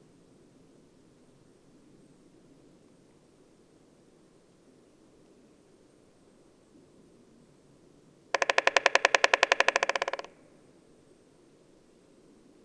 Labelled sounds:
Eurasian Three-toed Woodpecker (Picoides tridactylus)
- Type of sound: drumming